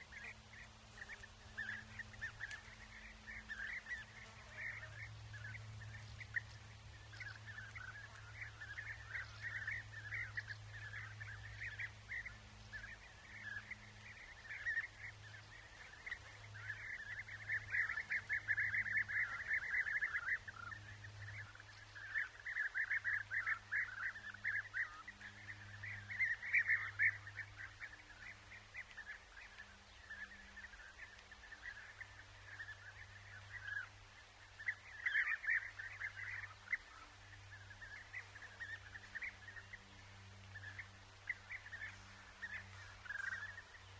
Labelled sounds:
European Bee-eater (Merops apiaster)